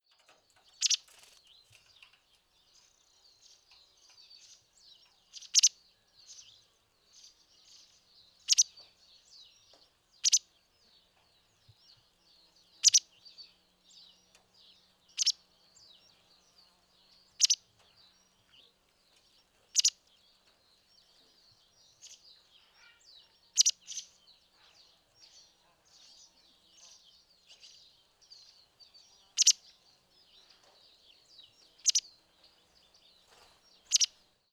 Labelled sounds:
White Wagtail (Motacilla alba)
- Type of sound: call
- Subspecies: baicalensis
- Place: Kabansky Zakaznik, Buryatiya Republits, Russian Federation
- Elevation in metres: 440
- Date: 2018-06-14 16:30